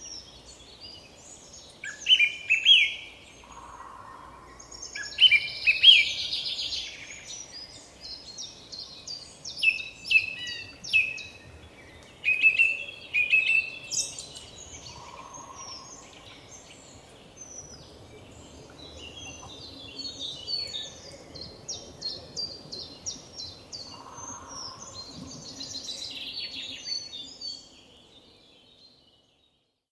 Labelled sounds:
Song Thrush (Turdus philomelos)
- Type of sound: song